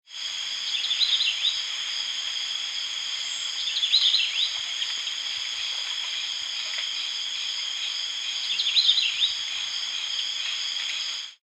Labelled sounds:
Rufous-naped Greenlet (Pachysylvia semibrunnea)
- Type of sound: song
- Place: Bellavista reserve, Victoria, Caldas, Colombia
- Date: 2009-12-27 17:00